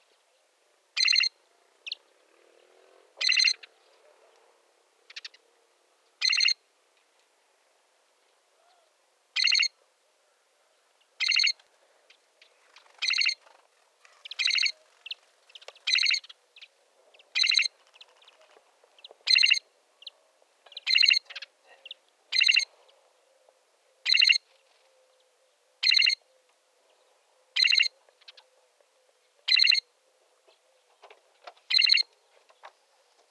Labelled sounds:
Great Grey Shrike (Lanius excubitor)
- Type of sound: call, song
- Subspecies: algeriensis
- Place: Nord Erg Chebbi desert, Errachidia Province, Drâa-Tafilalet, Morocco
- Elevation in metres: 750
- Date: 2024-03-09 08:30